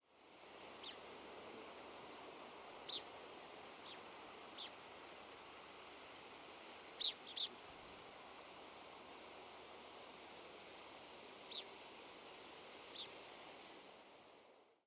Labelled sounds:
Richard's Pipit (Anthus richardi)
- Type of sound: call
- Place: Mankhan, Khovd, Mongolia
- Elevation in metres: 1300
- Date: 2022-09-03 07:30